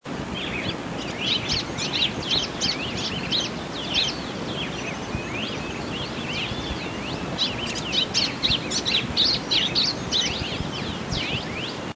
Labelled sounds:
White-throated Seedeater (Sporophila albogularis)
- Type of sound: song
- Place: Porteiras, Altinho, Pernambuco, Brazil
- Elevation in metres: 460
- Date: 2006-04-15 08:00